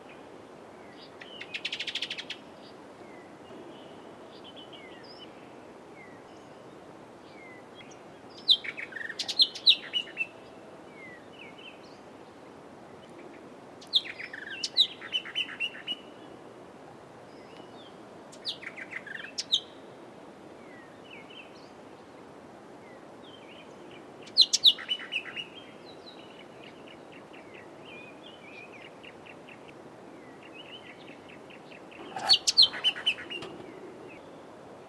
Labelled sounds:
Layard's Warbler (Curruca layardi)
- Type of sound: song
- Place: Willowmore, Western District, Eastern Cape, South Africa
- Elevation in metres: 900
- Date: 2017-09-13 06:30
- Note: Bird seen calling from an Acacia Karoo tree in the dry Karoo at the beginning of spring